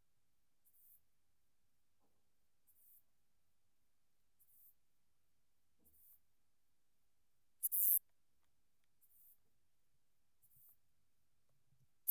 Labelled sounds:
Ephippiger diurnus
- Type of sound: calling song